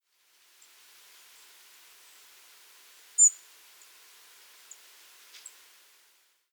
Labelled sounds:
European Robin (Erithacus rubecula)
- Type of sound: nocturnal flight call
- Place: Blåvand Fuglestation, Denmark
- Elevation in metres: 10
- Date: 2019-10-23 01:25